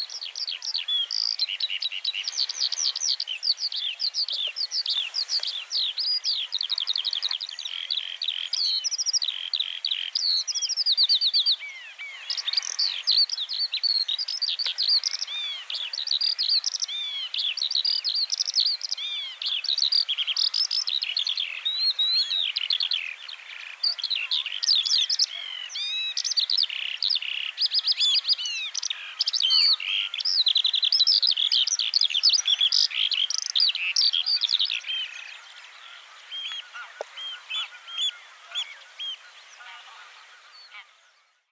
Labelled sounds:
Eurasian Skylark (Alauda arvensis)
- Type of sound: song